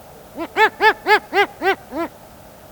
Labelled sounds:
Eurasian Eagle-Owl (Bubo bubo)
- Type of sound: call
- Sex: female, male
- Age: adult
- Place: Besançon, Doubs, Bourgogne-Franche-Comté, France
- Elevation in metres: 300
- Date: 2020-11-24 00:00